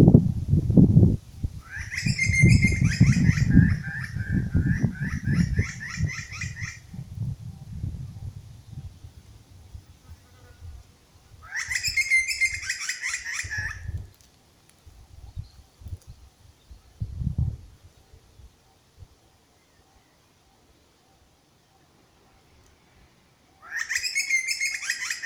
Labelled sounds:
Grey Butcherbird (Cracticus torquatus)